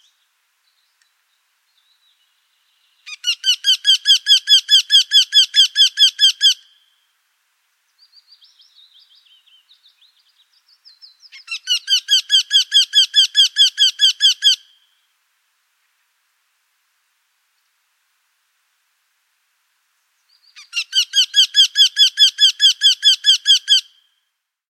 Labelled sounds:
Eurasian Wryneck (Jynx torquilla)
- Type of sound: song